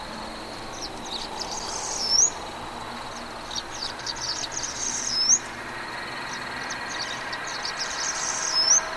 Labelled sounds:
Blue-and-white Swallow (Pygochelidon cyanoleuca)
- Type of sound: song
- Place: Abra Patricia, San Martin, Peru
- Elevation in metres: 1800
- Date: 2014-05-17 08:30